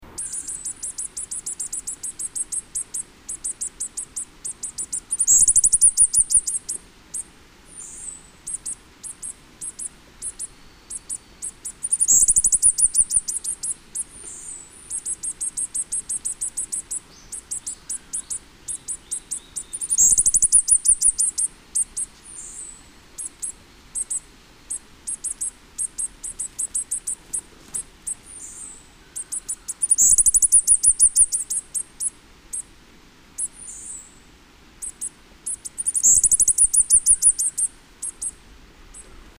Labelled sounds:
Temminck's Seedeater (Sporophila falcirostris)
- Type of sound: call, song
- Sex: male
- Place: Intervales State Park. Carmo road, Brazil
- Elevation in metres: 900
- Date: 2002-08-11 13:15
- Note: bamboo in montane forest - after playback of own song